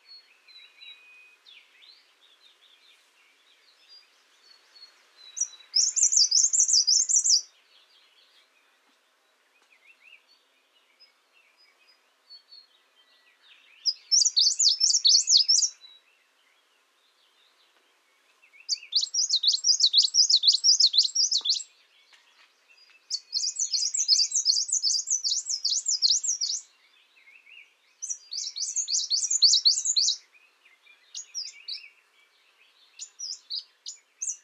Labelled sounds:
Hartert's Leaf Warbler (Phylloscopus goodsoni)
- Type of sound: song